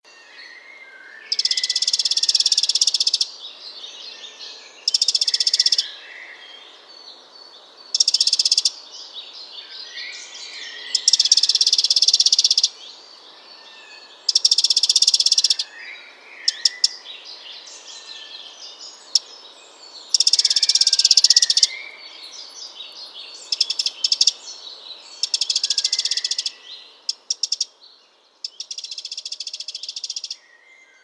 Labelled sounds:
Eurasian Wren (Troglodytes troglodytes)
- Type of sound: alarm call
- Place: Retie, Antwerpen, Vlaanderen, Belgium
- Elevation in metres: 30
- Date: 2020-05-06 07:10